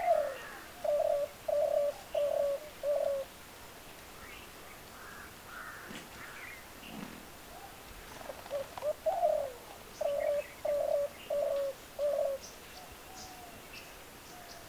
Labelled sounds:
Spotted Dove (Spilopelia chinensis)
- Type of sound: song